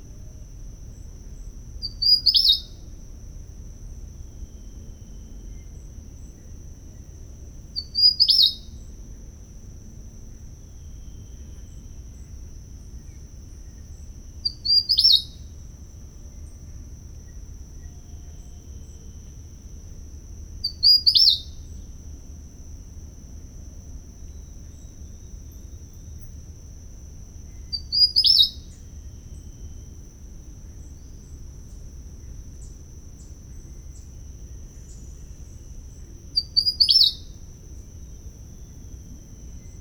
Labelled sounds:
Isthmian Wren (Cantorchilus elutus)
- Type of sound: song